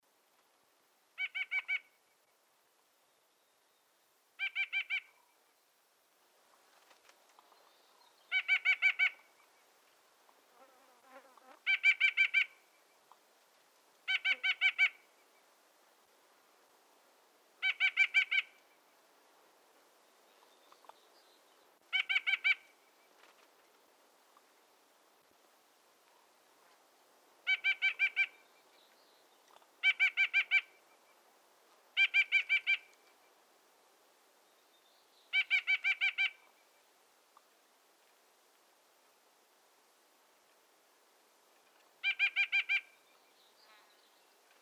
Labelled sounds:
White-breasted Nuthatch (Sitta carolinensis)
- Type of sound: call
- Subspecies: tenuissima
- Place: Haiwee Pass, Inyo, California, United States
- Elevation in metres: 2100
- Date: 2000-06-15 10:50
- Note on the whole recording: Individual No 1 (territory no 1), 1st recording; in response to playback of interior calls from the Panamint Mtns